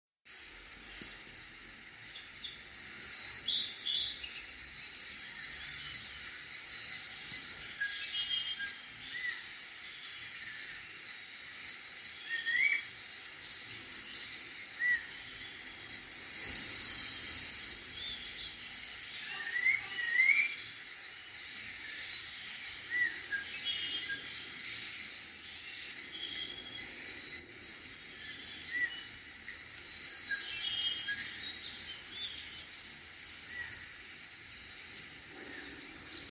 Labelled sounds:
Varzea Thrush (Turdus sanchezorum)
- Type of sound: call
- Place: Comunidad Omere, Parroquia Cononaco, Cantón Aguarico, Provincia de Orellana, Ecuador
- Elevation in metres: 240
- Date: 2022-04-29 07:30